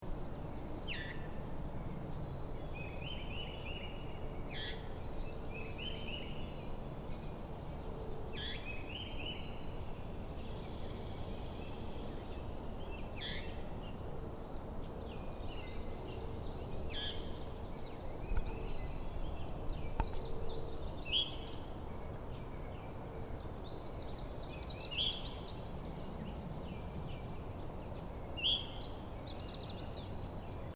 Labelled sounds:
Veery (Catharus fuscescens)
- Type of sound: call, flight call
- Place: Northborough, Worcester County, Massachusetts, United States
- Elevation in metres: 80
- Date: 2014-05-18 07:30
- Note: Veery perched 10 meters high in deciduous tree giving an almost bewildering array of call notes. Most of these are flight calls and standard "veer" calls, but wow what a variation. Recording cropped but otherwise unedited